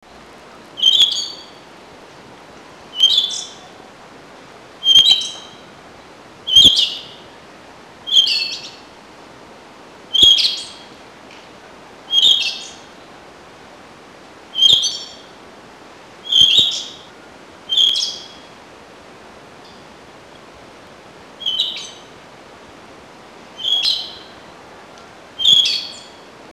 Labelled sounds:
Glossy-black Thrush (Turdus serranus)
- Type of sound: song
- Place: Huiquilla (ACP) - Amazonas, Peru
- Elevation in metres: 2500